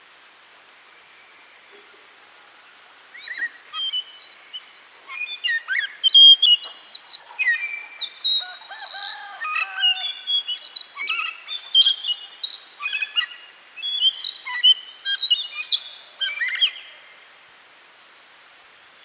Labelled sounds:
Blue Whistling Thrush (Myophonus caeruleus)
- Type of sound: song
- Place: Ban Luang Resort, Doi Ang Khang, Chang Wat Chiang Mai, Thailand
- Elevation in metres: 1700
- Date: 2014-03-01 06:00